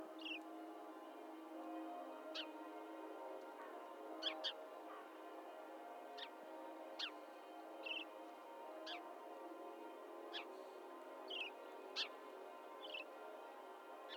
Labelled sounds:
House Sparrow (Passer domesticus)
- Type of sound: call, song
- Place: Röns, Bezirk Feldkirch, Vorarlberg, Austria
- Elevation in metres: 600
- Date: 2021-02-05 15:00